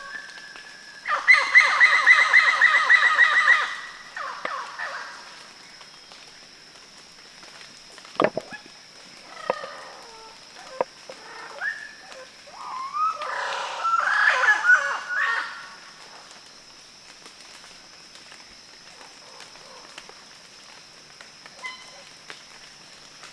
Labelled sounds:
Red-browed Amazon (Amazona rhodocorytha)
- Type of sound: canto